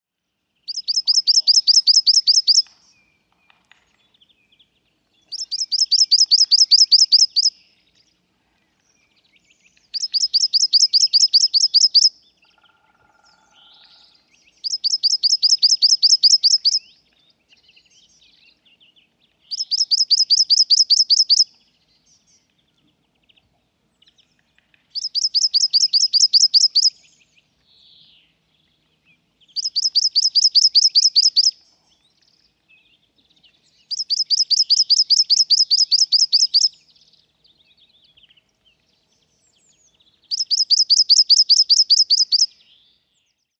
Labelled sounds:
Coal Tit (Periparus ater)
- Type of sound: song
- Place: Bådahällan, Umeå Municipality, Västerbotten County, Sweden
- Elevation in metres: 0
- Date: 2023-03-10 08:00